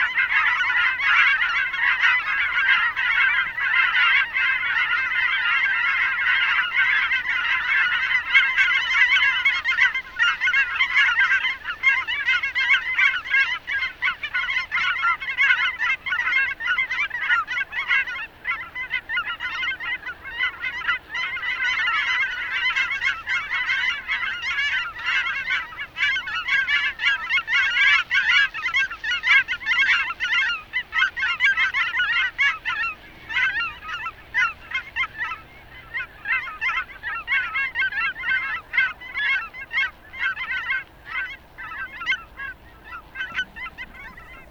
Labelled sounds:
Cackling Goose (Branta hutchinsii)
- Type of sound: call